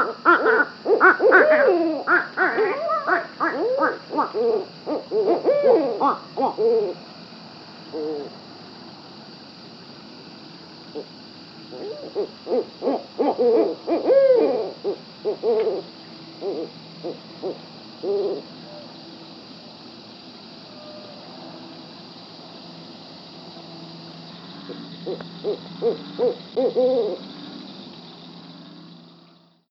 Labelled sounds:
Barred Owl (Strix varia)